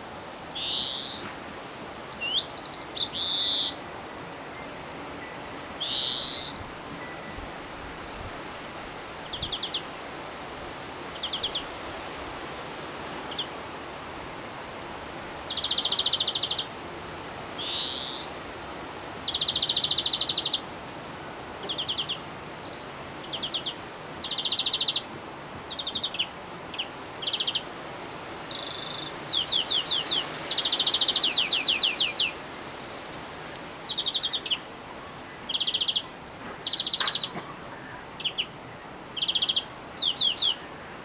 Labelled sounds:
European Greenfinch (Chloris chloris)
- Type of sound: song